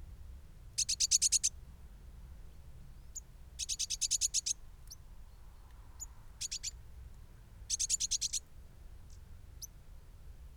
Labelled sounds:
Eurasian Blue Tit (Cyanistes caeruleus)
- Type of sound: call